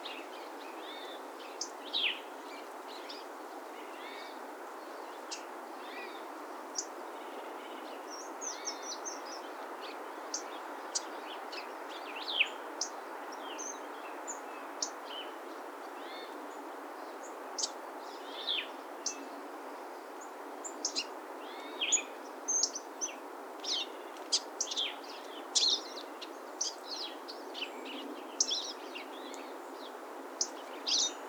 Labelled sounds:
Plumbeous Vireo (Vireo plumbeus)
- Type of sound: song
- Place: Cibola National Forest, Albuquerque, New Mexico, United States
- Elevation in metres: 2700
- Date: 2019-08-26 6:57
- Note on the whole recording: Capulin Spring Picnic Area. (Recorded with Marantz PMD 661, Sennheiser ME62, 24 inch Roché parabola)